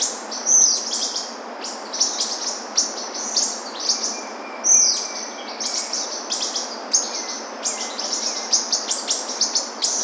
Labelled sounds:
Olive-green Tanager (Orthogonys chloricterus)